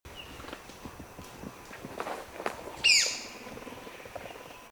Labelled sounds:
Grey-throated Barbet (Gymnobucco bonapartei)
- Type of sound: call
- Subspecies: cinereiceps
- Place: Nykaweri Forest, Narok County, Kenya
- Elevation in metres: 1800
- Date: 2017-03-24 09:30